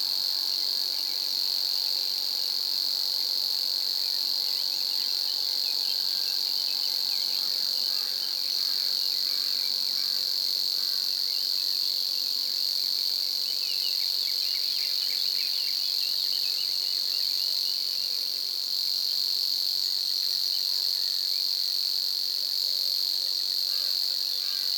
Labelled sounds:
Savi's Warbler (Locustella luscinioides)